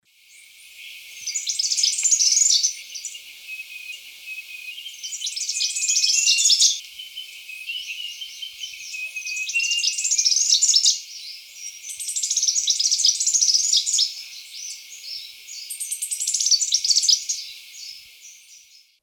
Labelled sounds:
Citrine Warbler (Myiothlypis luteoviridis)
- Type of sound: song
- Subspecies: luteoviridis
- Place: Loja: Cajanuma, Ecuador
- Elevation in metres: 2500